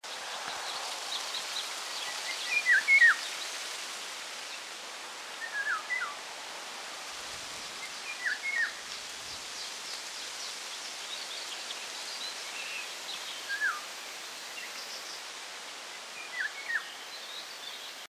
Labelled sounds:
Eurasian Golden Oriole (Oriolus oriolus)
- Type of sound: song
- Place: Arable land S of Povljana, Croatia
- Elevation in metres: 10
- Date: 2022-05-24 10:44